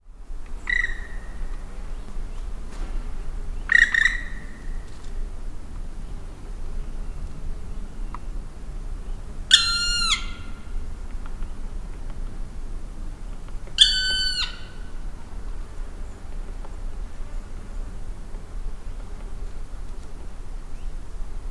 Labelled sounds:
Black Woodpecker (Dryocopus martius)
- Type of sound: call, flight call
- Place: Naturpark Stromberg-Heuchelberg, Baden-Württemberg, Germany
- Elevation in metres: 340
- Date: 2016-08-09 13:15